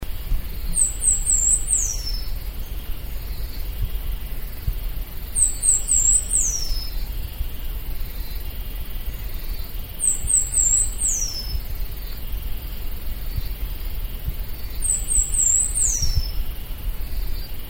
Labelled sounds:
Half-collared Sparrow (Arremon semitorquatus)
- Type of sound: song
- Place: FLONA da Ipanema, Ipero, Brazil
- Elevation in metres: 550
- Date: 2011-02-15 07:00